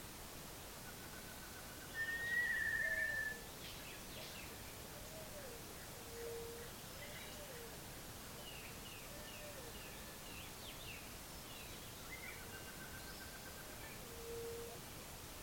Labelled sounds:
Little Tinamou (Crypturellus soui)
- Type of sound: song